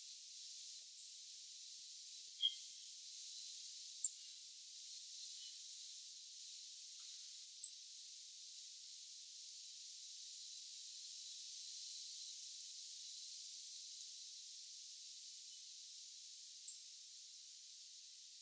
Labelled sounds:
Siberian Thrush (Geokichla sibirica)
- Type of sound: call